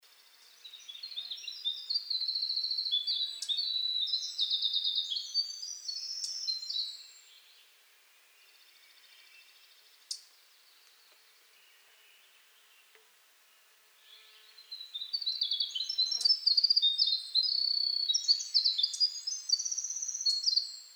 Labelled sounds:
Winter Wren (Troglodytes hiemalis)
- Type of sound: song
- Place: Beaver Lake Recreation Site, Liard Highway Km 10, British Columbia, Canada
- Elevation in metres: 550
- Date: 2014-06-15 05:54
- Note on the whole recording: Individual No 1, 2nd recording, in response to playback